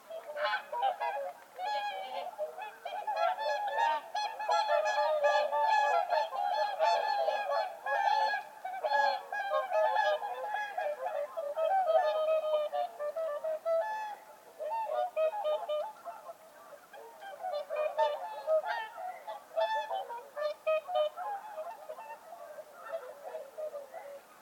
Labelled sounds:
Whooper Swan (Cygnus cygnus)
- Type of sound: alarm call, call
- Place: Gmina Przemków (near Przemków), polkowicki, Województwo dolnośląskie, Poland
- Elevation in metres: 130
- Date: 2019-12-22 15:55
- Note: ca 100 birds on the fish pond